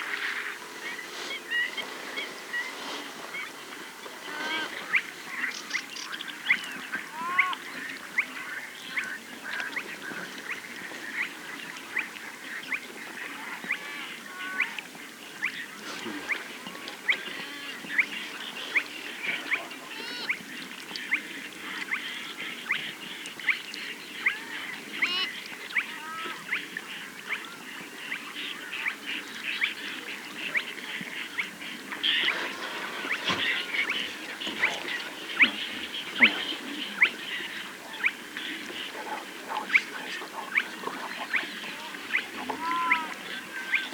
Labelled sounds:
Spotted Crake (Porzana porzana)
- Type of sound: song